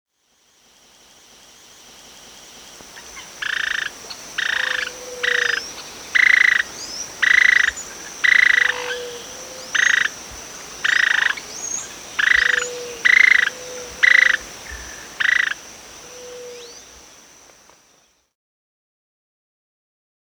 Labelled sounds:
Yellow Tyrannulet (Capsiempis flaveola)
- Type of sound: call
- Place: Rio Grande, Sierra de Imataca, Bolivar, Venezuela
- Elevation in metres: 300